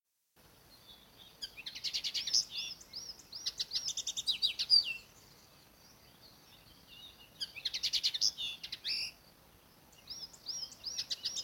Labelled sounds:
Common Linnet (Linaria cannabina)
- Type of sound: song
- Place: Villablino (near Murias de Paredes), León, Castilla y León, Spain
- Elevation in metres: 1200
- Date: 2022-05-09 10:30